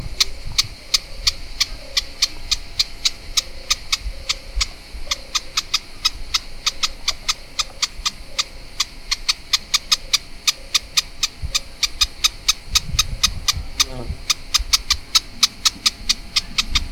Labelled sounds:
Eastern Olivaceous Warbler (Iduna pallida)
- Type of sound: call
- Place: Serres, Central Macedonia, Makedonia Thraki, Greece
- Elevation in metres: 30
- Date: 2017-07-10 08:00